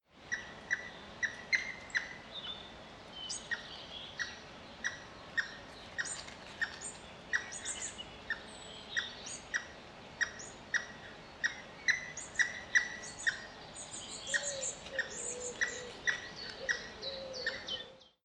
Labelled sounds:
Grey-headed Woodpecker (Picus canus)
- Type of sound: call
- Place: Vindeln, Vindeln Municipality, Västerbottens län, Sweden
- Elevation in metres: 170
- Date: 2020-06-29 08:00